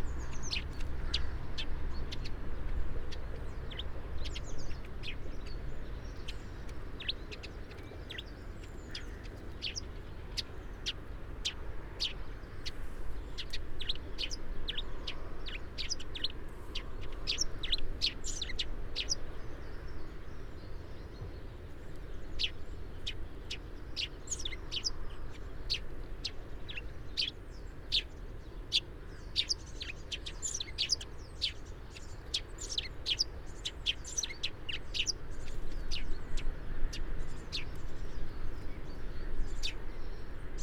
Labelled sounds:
Eurasian Tree Sparrow (Passer montanus)
- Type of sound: call